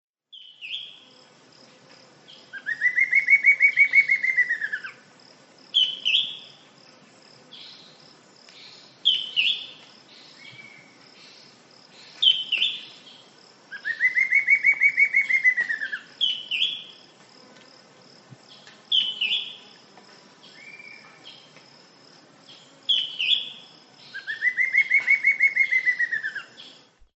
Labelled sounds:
Spot-breasted Antvireo (Dysithamnus stictothorax)
- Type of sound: song
- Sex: male
- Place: Fazenda Angelim, Ubatuba, SP, Brazil
- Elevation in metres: 30
- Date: 2010-12-27 08:30